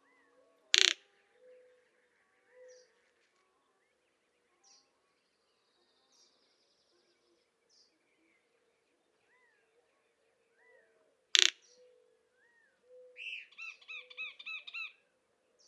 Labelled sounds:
Greater Roadrunner (Geococcyx californianus)
- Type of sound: bill rattle